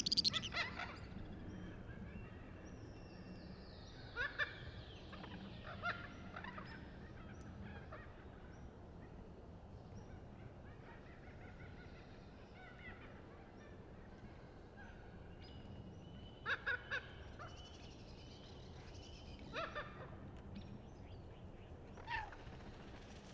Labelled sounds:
Maroon-fronted Parrot (Rhynchopsitta terrisi)
- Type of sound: call